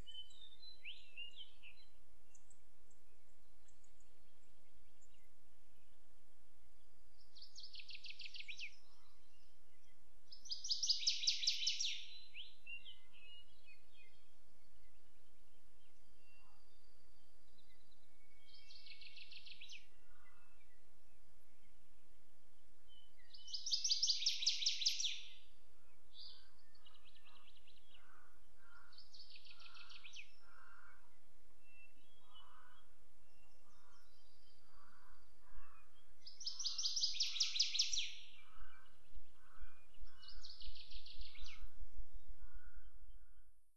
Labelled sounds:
Northern Waterthrush (Parkesia noveboracensis)
- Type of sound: song